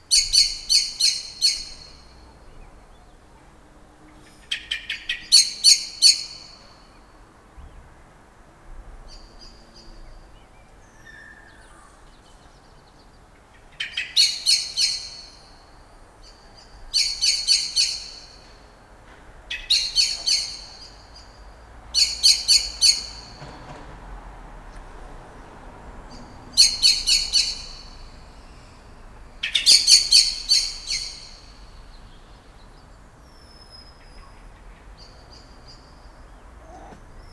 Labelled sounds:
Common Blackbird (Turdus merula)
- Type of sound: alarm call